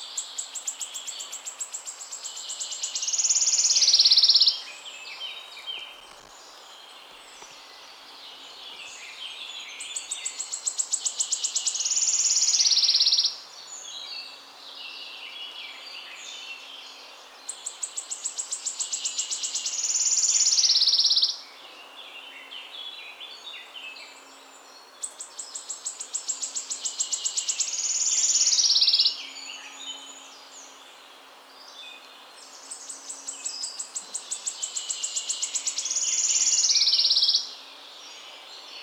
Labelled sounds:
Wood Warbler (Phylloscopus sibilatrix)
- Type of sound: song